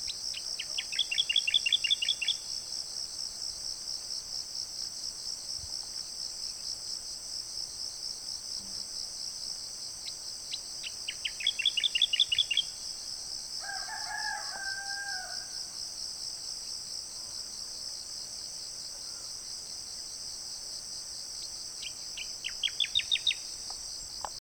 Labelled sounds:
Striated Grassbird (Megalurus palustris)
- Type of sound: song